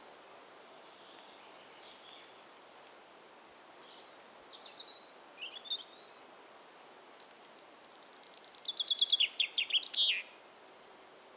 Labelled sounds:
Common Chaffinch (Fringilla coelebs)
- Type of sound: song